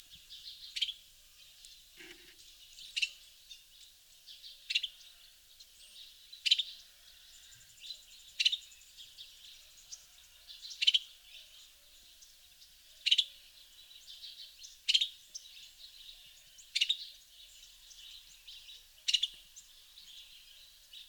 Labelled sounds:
Western Tanager (Piranga ludoviciana)
- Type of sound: call
- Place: SAn Agustin Etla, Lombriabono, Mexico
- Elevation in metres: 1700
- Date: 2020-01-01 08:00
- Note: tascam DR05 wildtronics mono amplified audacity